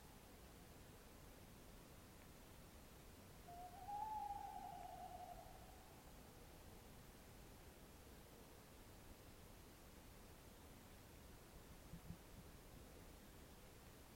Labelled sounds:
Tawny Owl (Strix aluco)
- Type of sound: song